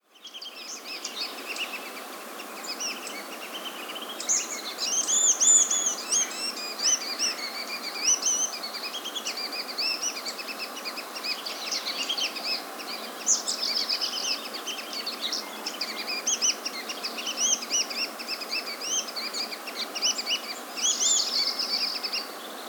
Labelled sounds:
Pygmy Nuthatch (Sitta pygmaea)
- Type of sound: call, song
- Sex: female, male
- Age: adult
- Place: Cambria, San Luis Obispo County, California, United States
- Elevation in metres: 70
- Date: 2022-06-11 18:04
- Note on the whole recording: (iXY Röde cardioid stereo mic, iphone 5s, Voice Record Pro app)